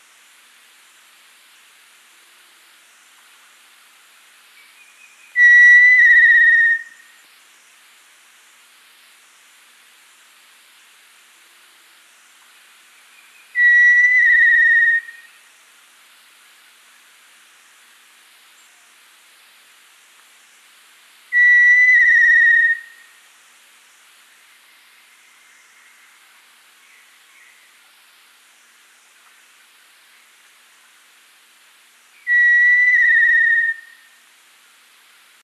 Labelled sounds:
Little Tinamou (Crypturellus soui)
- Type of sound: song